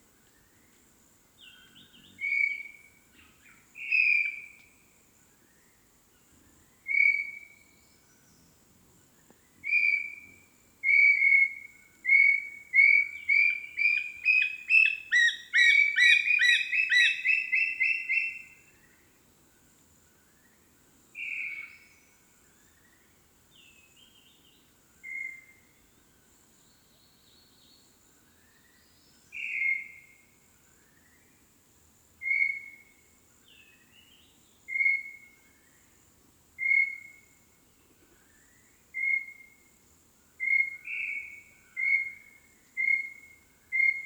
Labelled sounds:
Brown Tinamou (Crypturellus obsoletus)
- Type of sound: song